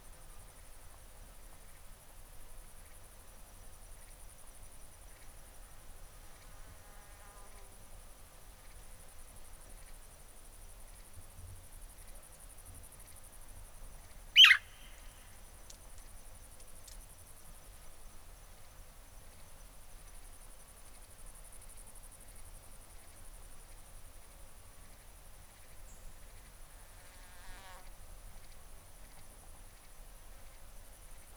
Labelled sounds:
Small-headed Elaenia (Elaenia sordida)
- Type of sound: song